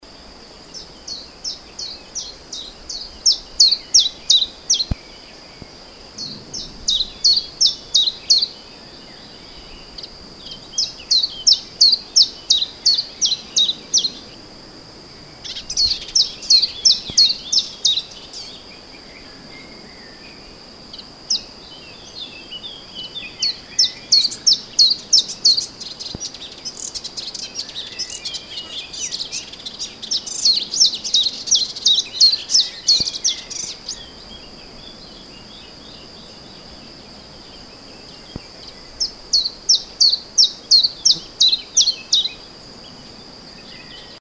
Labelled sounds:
Common Chiffchaff (Phylloscopus collybita)
- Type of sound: song
- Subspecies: collybita
- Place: Domaine du Rey, Lignairolles, France
- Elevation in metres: 300
- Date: 2011-05-09
- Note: Singing after being chased out of a fruit tree by a Melodious Warbler